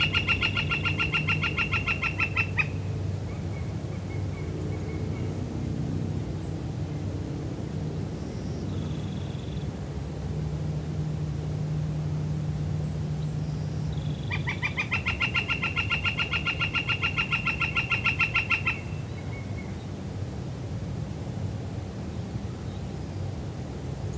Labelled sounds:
Northern Flicker (Colaptes auratus)
- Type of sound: call